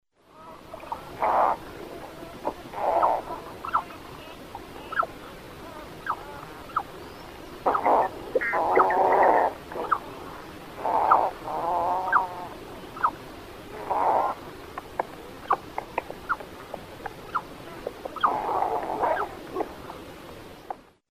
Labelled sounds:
White-tufted Grebe (Rollandia rolland)
- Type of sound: de Mayo, Buenos Aires, Argentina. ? call
- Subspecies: chilensis
- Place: Argentina Estancia La Verdosa (San Enrique), Partido de, Argentina
- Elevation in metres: 25
- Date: 2001-10-20